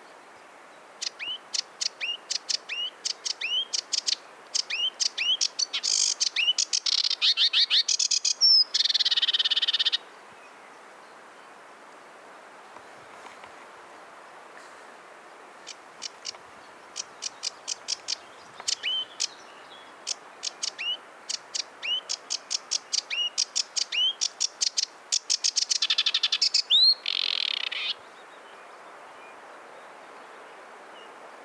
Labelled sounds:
Sedge Warbler (Acrocephalus schoenobaenus)
- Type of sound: song